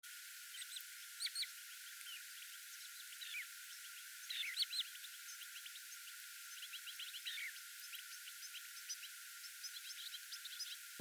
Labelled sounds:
Dunlin (Calidris alpina)
- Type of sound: flight call
- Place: Novocheboksarsk, gorod Novocheboksarsk, Chuvashia, Russian Federation
- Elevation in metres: 80
- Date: 2014-09-02 08:30